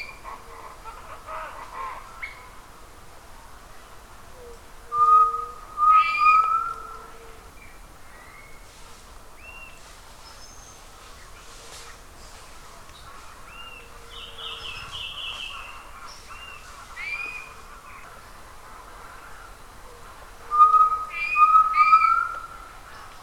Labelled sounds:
Undulated Tinamou (Crypturellus undulatus)
- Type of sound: song